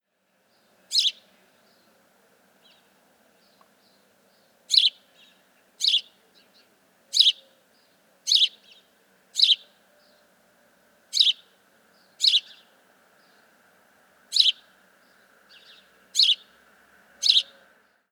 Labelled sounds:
House Sparrow (Passer domesticus)
- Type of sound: call
- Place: Tychy Hetmańska (near Tychy), Tychy, śląskie, Poland
- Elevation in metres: 260
- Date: 2020-03-15 06:16